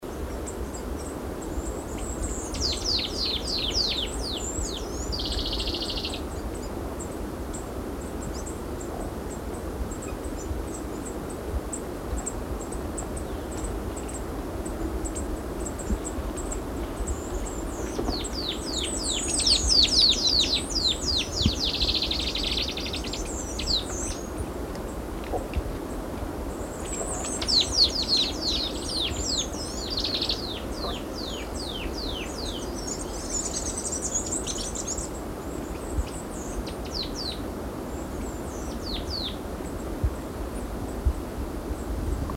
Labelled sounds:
Yellow-breasted Brushfinch (Atlapetes latinuchus)
- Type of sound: duet
- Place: Zamora-Chinchipe: above Río Blanco, Ecuador
- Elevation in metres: 2650
- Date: 2006-03-20 17:05